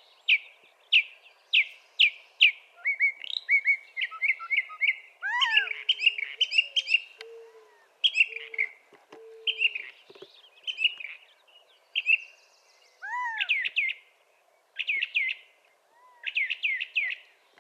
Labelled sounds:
Northern Mockingbird (Mimus polyglottos)
- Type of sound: song